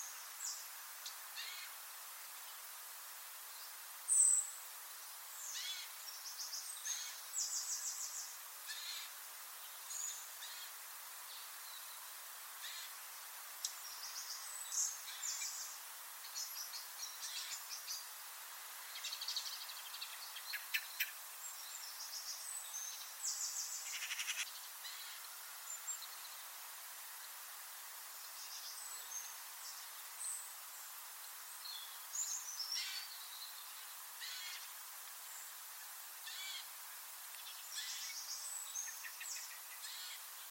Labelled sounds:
Eurasian Jay (Garrulus glandarius)
- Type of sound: call